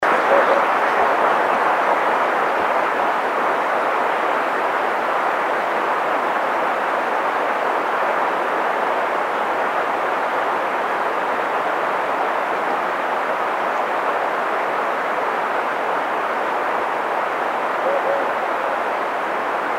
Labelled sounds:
Himalayan Owl (Strix nivicolum)
- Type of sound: call, song
- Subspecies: nivicolum
- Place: Sengor, Bhutan
- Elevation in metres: 3000
- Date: 2012-11-17 04:30
- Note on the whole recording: Distant bird heard from our campsite next to the road. It was singing from across a deep river valley. Two birds were heard here singing back and forth. Possible call in response to the other bird at 43 seconds, then it reverts back to the normal two note call. Could have been something completely different. This was three cuts pasted together and filtered for river noise